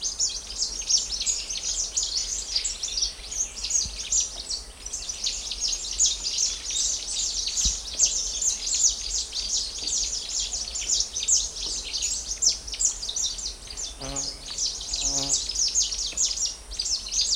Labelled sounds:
Chinese Leaf Warbler (Phylloscopus yunnanensis)
- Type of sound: song